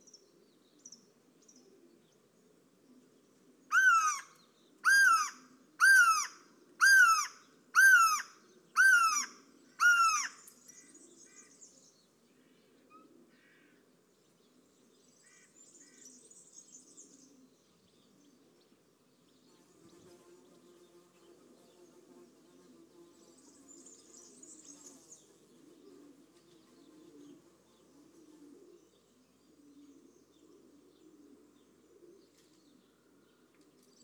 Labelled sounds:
Great Spotted Cuckoo (Clamator glandarius)
- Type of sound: song